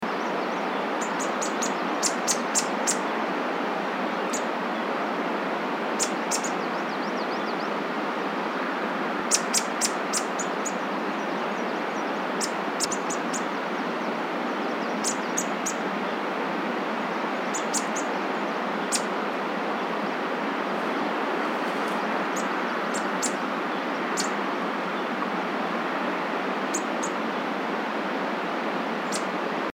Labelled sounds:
Chestnut Thrush (Turdus rubrocanus)
- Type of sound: call
- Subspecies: gouldii
- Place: Wolong-Balangshan Rd, bends below tunnel, Sichuan, China
- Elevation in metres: 3000
- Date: 2012-06-02 14:00